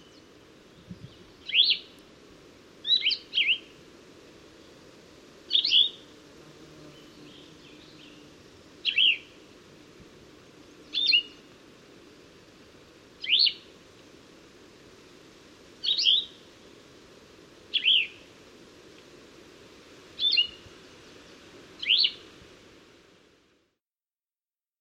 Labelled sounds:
Cassin's Vireo (Vireo cassinii)
- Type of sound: song